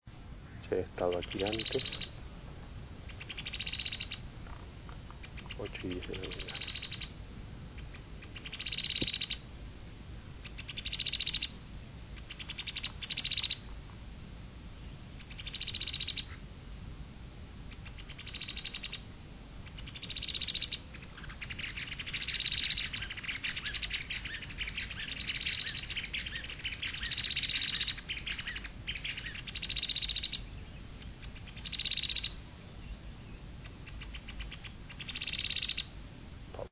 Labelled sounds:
Crested Hornero (Furnarius cristatus)
- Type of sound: call
- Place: Presidente Hayes Department, -23.54, -59.37, Paraguay
- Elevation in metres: 120
- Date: 2002-09-25 08:00